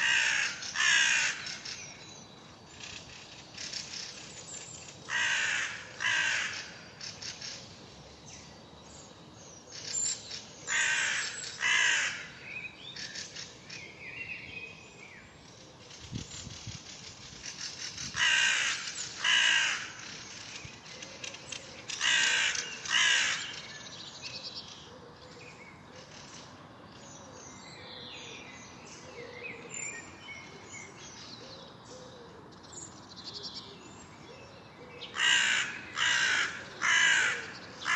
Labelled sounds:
Hooded Crow (Corvus cornix)
- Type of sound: alarm call